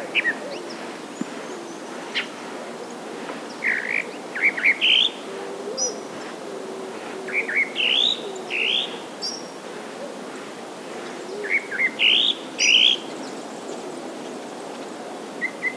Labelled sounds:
Tropical Mockingbird (Mimus gilvus)
- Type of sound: song